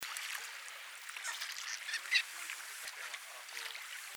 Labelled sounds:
Fairy Prion (Pachyptila turtur)
- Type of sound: call
- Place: Hauraki Gulf, Auckland, New Zealand
- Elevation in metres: -50
- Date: 2015-11-26 16:30
- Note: Calls among several birds around boat, probably aggressive interactions while squabbling over chum